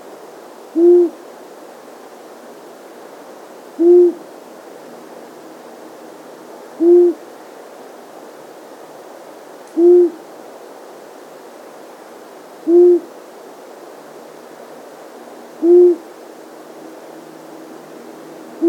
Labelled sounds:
Long-eared Owl (Asio otus)
- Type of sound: song